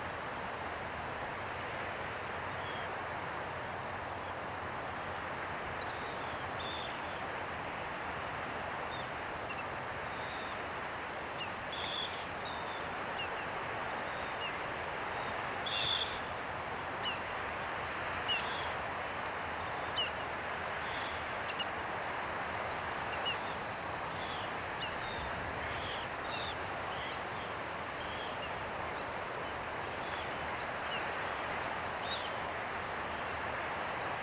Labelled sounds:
Ruddy Turnstone (Arenaria interpres)